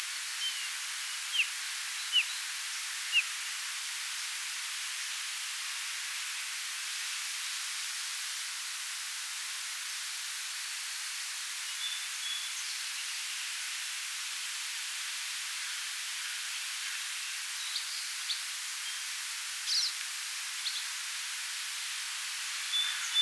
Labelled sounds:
Western Osprey (Pandion haliaetus)
- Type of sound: call
- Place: 2310 North Wygant Street, North Portland, Multnomah County, Oregon, United States
- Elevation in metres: 60
- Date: 2021-04-27 13:14